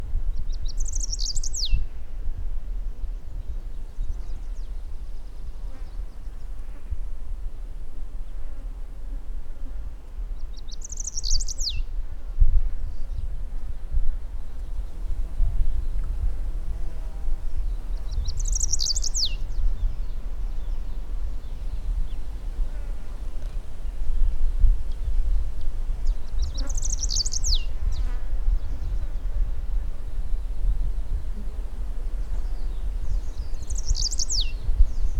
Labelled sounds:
Gosling's Bunting (Emberiza goslingi)
- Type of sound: song
- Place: Bamenda Highlands, Cameroon
- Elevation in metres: 2193
- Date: 2008-11-16 10:44